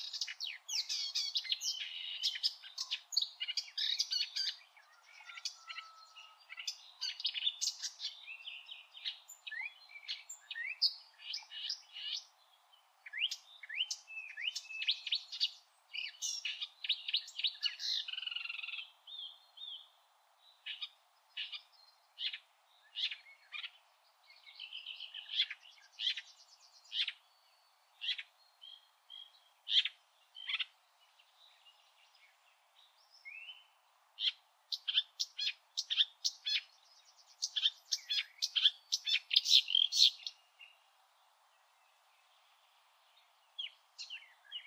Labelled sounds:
Marsh Warbler (Acrocephalus palustris)
- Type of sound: song